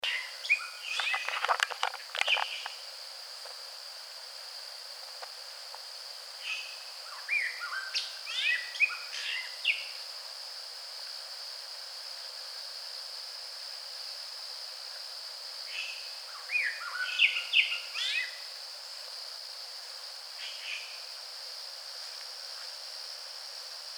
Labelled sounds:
Blue Mockingbird (Melanotis caerulescens)
- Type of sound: song
- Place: Tamaulipas, Rancho del Cielo, Mexico
- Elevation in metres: 1100
- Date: 1991-08-09
- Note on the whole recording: Song in response to playback (audible in background)